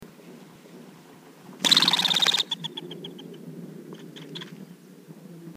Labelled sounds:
Bare-faced Ground Dove (Metriopelia ceciliae)
- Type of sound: wing whirr
- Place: Lago Umayo, Puno, Peru
- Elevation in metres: 3900
- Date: 2009-11-05 08:20
- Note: wing whirr from a flushing bird